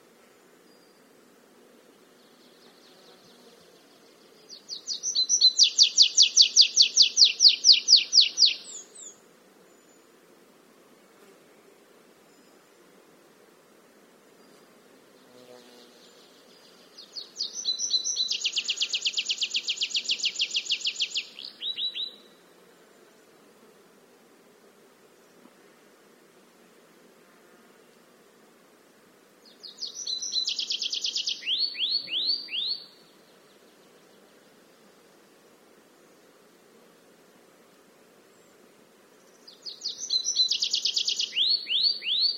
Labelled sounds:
Tree Pipit (Anthus trivialis)
- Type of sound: song